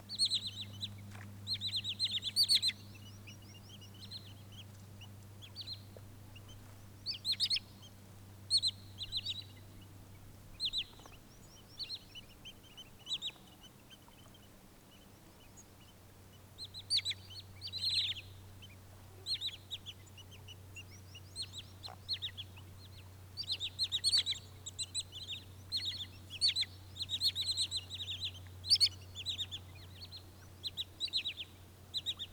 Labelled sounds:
Wood Sandpiper (Tringa glareola)